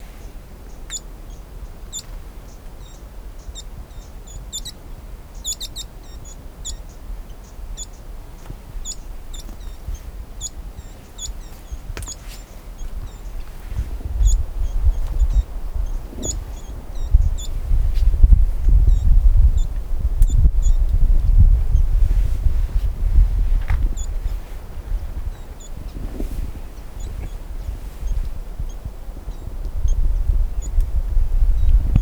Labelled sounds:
Taiwan Fulvetta (Fulvetta formosana)
- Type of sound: call
- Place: 塔塔加大鐵杉, Taiwan
- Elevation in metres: 2700
- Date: 2023-08-11 16:25